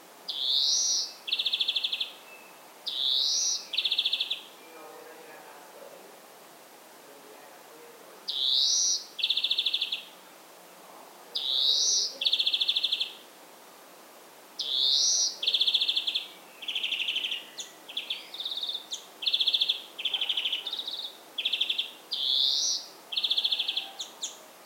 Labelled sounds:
European Greenfinch (Chloris chloris)
- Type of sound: song